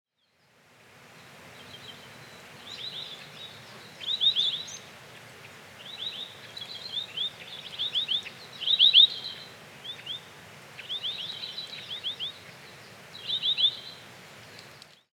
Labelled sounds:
Long-tailed Minivet (Pericrocotus ethologus)
- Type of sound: call
- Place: Polangpati, Rasuwa, Bagmati Province, Nepal
- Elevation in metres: 3100
- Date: 2023-03-05 11:00